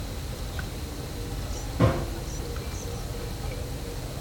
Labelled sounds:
European Pied Flycatcher (Ficedula hypoleuca)
- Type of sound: nocturnal flight call
- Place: Sare, Pyrénées-Atlantiques, Nouvelle-Aquitaine, France
- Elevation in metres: 440
- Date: 2021-09-05 06:42